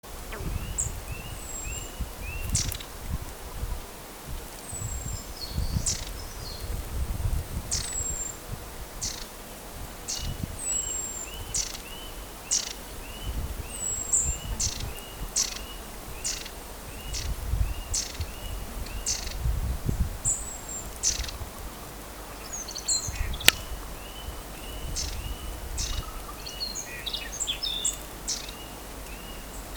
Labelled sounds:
Long-tailed Tit (Aegithalos caudatus)
- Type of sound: call
- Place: Mikhaylovskiy rayon, Primorskiy kray, Russian Federation
- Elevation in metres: 260
- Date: 2015-04-29 10:00